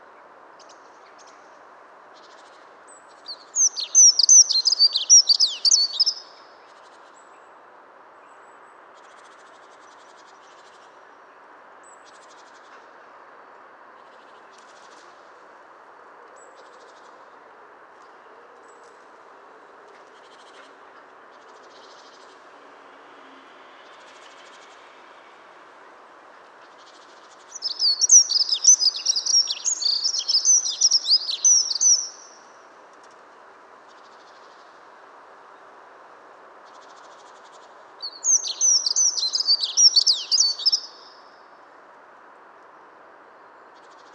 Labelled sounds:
Dunnock (Prunella modularis)
- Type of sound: song